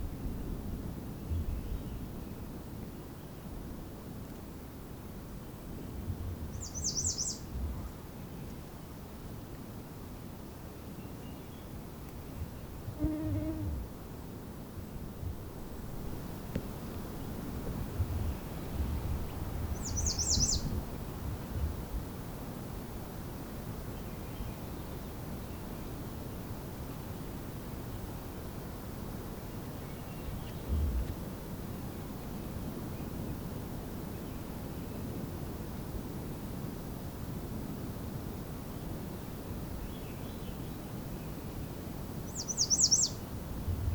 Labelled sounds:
American Redstart (Setophaga ruticilla)
- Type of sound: song